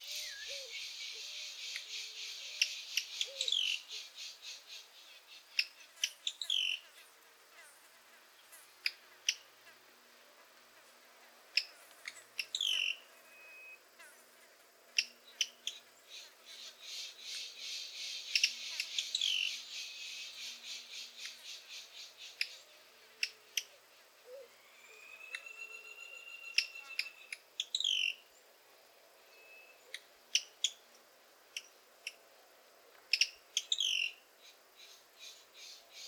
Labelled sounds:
Pearly-vented Tody-Tyrant (Hemitriccus margaritaceiventer)
- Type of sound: song
- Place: Birigui, São Paulo, Brazil
- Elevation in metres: 340
- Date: 2018-10-23 17:00